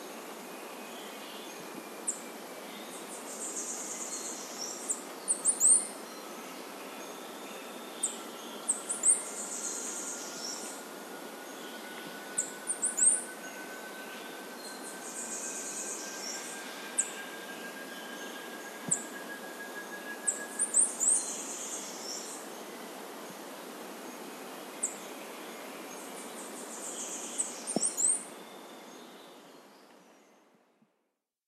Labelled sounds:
Brown Tanager (Orchesticus abeillei)
- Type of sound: song